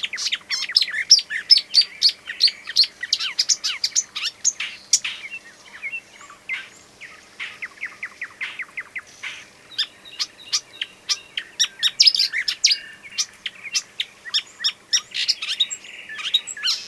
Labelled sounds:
Marsh Warbler (Acrocephalus palustris)
- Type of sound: song